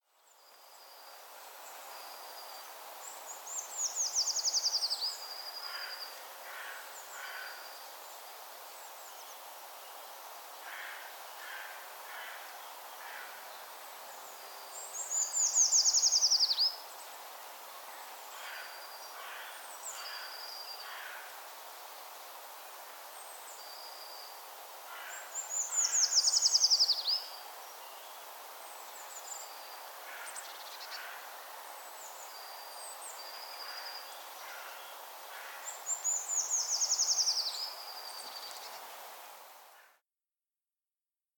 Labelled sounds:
Eurasian Treecreeper (Certhia familiaris)
- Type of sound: song
- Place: Stockholm, Stockholm Municipality, Stockholms län, Sweden
- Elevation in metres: 0
- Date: 2021-03-20 11:30